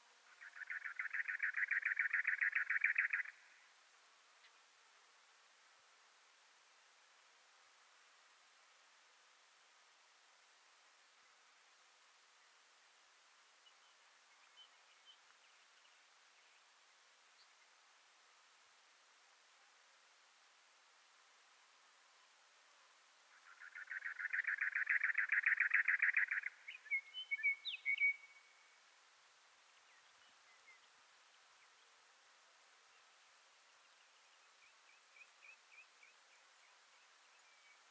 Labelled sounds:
Scott's Oriole (Icterus parisorum)
- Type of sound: song